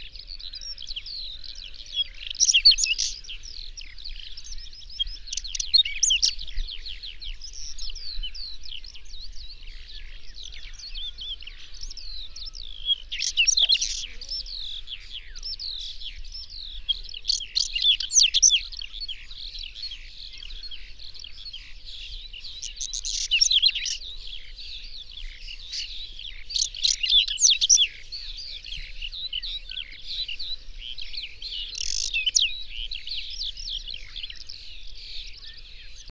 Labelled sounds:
Whinchat (Saxicola rubetra)
- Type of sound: song